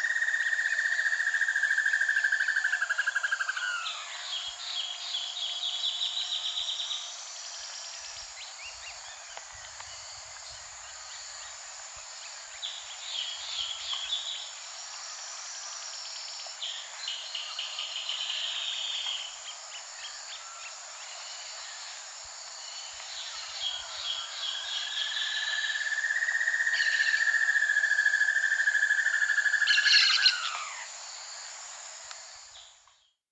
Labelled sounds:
Cinnamon-throated Woodcreeper (Dendrexetastes rufigula)
- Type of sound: song